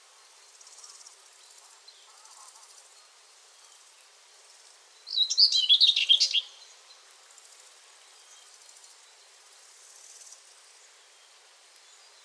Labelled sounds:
Common Whitethroat (Curruca communis)
- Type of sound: song